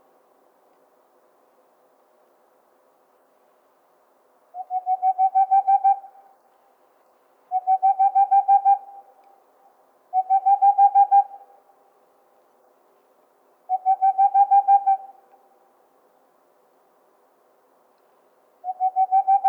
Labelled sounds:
Boreal Owl (Aegolius funereus)
- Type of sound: song